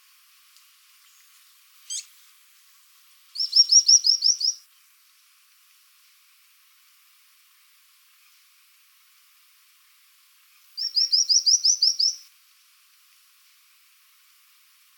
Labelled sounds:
Creamy-bellied Gnatcatcher (Polioptila lactea)
- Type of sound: song